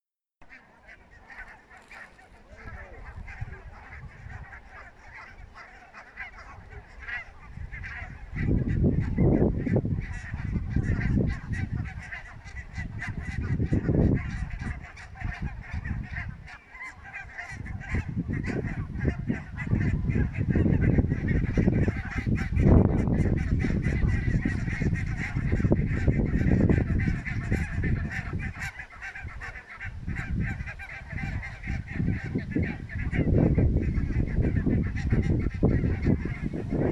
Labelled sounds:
Barnacle Goose (Branta leucopsis)
- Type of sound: call
- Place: Ruissalo Island, Turku, Finland
- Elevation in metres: 0
- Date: 2019-08-18 15:00
- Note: Comments: A flock of about 400 birds resting on a beach. Recording modifications: N/A Habitat (inc. vegetation and level): Beach in a village park. Behaviour: Birds resting or variously interacting. Sex (with ID cues): N/A Weather and other conditions: Partly cloudy afternoon, windy. Comments on other birds: None